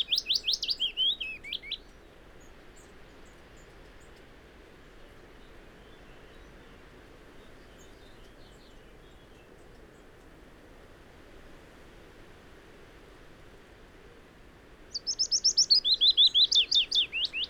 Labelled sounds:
Willow Warbler (Phylloscopus trochilus)
- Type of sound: song